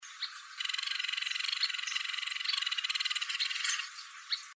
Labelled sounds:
Red-crowned Woodpecker (Melanerpes rubricapillus)
- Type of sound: call
- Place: Finca Getzemani, Colombia
- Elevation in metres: 1500
- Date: 2020-09-09 09:30